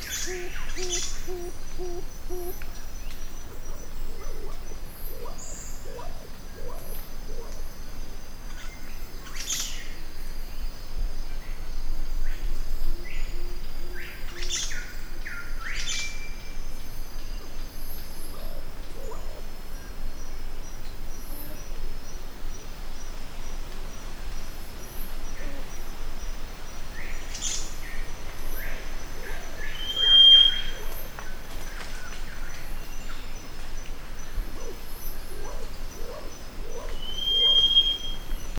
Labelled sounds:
Chestnut-bellied Monarch (Monarcha castaneiventris)
- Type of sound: song